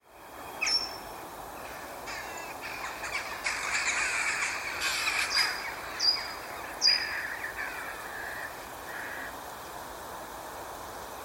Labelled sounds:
Short-toed Treecreeper (Certhia brachydactyla)
- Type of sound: call
- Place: Brederolaan, Eindhoven, Noord-Brabant, Netherlands
- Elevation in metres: 20
- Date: 2021-09-23 08:19